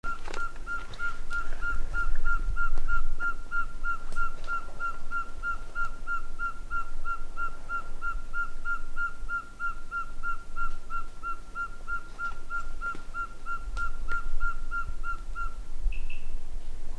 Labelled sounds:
Andean Pygmy Owl (Glaucidium jardinii)
- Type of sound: song
- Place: Reserva Tapichalaca, Valladolid, Zamora-Chinchipe, Ecuador
- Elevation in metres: 2600
- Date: 2008-03-03 10:15